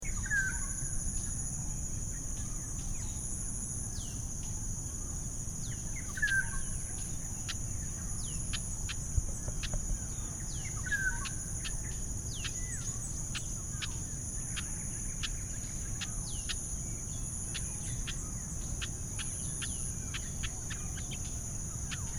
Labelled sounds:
Booted Warbler (Iduna caligata)
- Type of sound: call, song
- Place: Singapore Kranji Marshes, Singapore
- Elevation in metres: 10
- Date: 2018-01-19 07:30